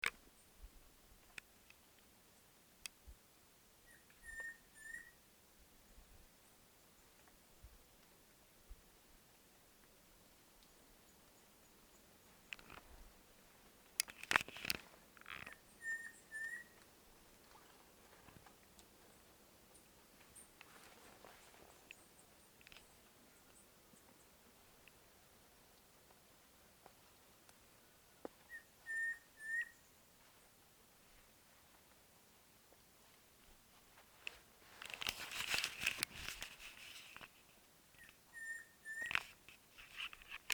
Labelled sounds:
Yellow-breasted Antpitta (Grallaria flavotincta)
- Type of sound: song
- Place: El Carmen de Atrato, Chocó, Colombia
- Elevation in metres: 1800
- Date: 2015-12-23 09:00